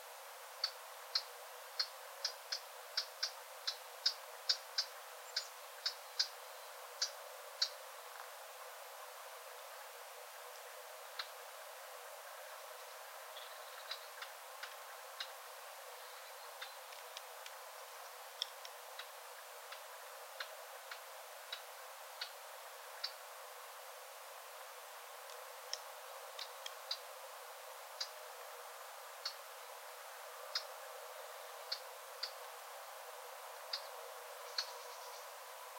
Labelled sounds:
Eurasian Blackcap (Sylvia atricapilla)
- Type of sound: alarm call